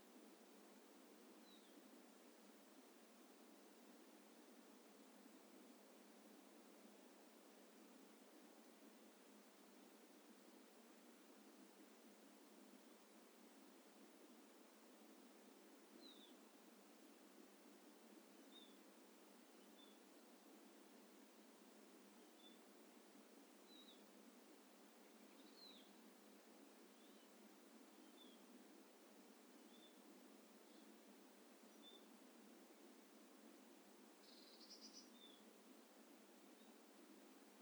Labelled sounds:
Eurasian Siskin (Spinus spinus)
- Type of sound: call
- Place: Bobingen / Schwettinger -in Bayern, Germany
- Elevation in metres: 516
- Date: 2020-11-22